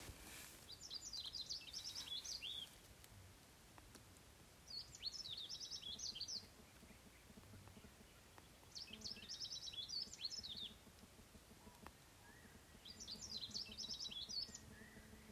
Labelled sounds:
Yellow-throated Bunting (Emberiza elegans)
- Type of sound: song
- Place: Lingshan Scenic Area, Beijing, China
- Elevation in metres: 1500
- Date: 2021-06-14 4:23